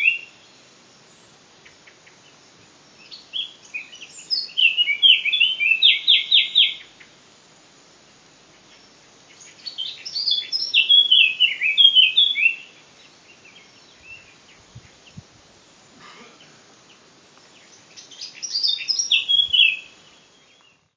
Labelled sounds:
Eurasian Blackcap (Sylvia atricapilla)
- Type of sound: song